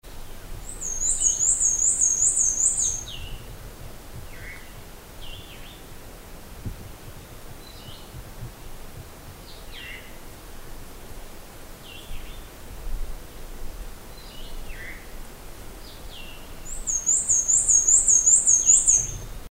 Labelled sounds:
Black-and-white Warbler (Mniotilta varia)
- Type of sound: song
- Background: Veery (Catharus fuscescens)
- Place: Cherohala Skyway, Hooper Bald, Nantahala National Forest, North Carolina, United States
- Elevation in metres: 1640
- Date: 2011-05-29